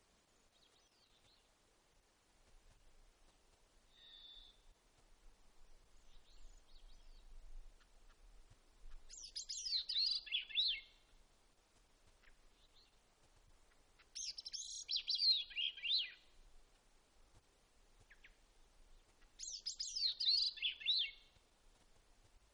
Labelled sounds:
Grey-cheeked Thrush (Catharus minimus)
- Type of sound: song